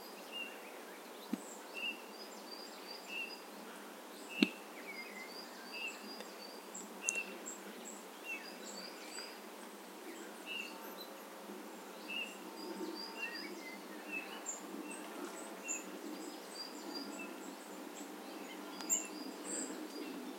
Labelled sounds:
Eurasian Bullfinch (Pyrrhula pyrrhula)
- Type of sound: call
- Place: Bobingen / Schwettinger -in Bayern, Germany
- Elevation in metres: 516
- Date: 2018-09-30